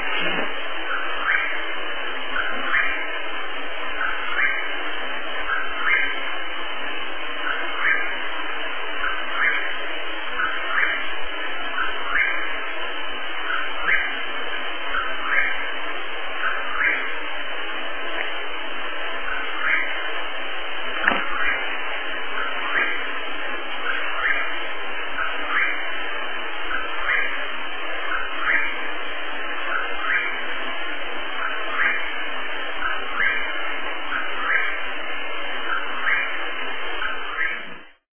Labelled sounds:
Mexican Whip-poor-will (Antrostomus arizonae)
- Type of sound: Call